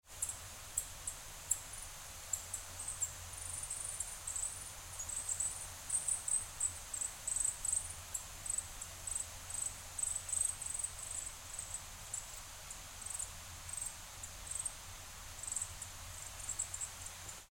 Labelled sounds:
Chipping Sparrow (Spizella passerina)
- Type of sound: alarm call
- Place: Cambridge, Hamilton Division, Ontario, Canada
- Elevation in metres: 280
- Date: 2019-07-13 10:30
- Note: Multiple birds, low to the ground